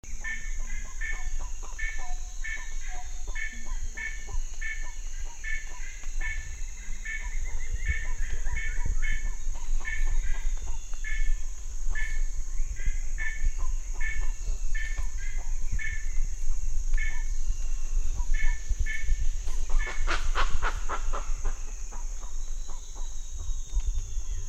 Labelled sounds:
Rusty-margined Guan (Penelope superciliaris)
- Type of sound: call, song
- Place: Itaituba, Para, Brazil
- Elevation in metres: 180
- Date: 2011-12-03 12:30